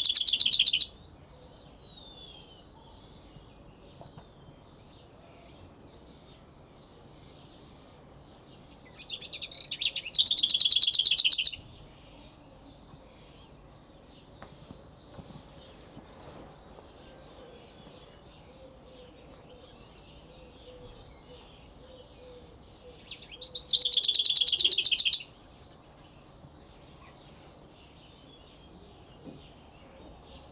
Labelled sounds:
Lesser Whitethroat (Curruca curruca)
- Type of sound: song